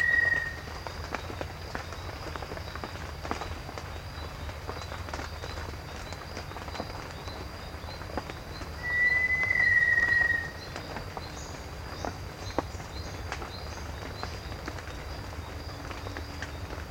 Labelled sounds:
Little Tinamou (Crypturellus soui)
- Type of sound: song